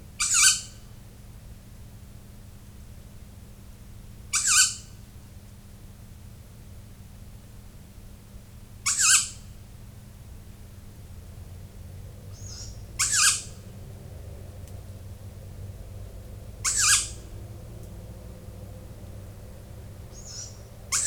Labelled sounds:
Tawny Owl (Strix aluco)
- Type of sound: begging call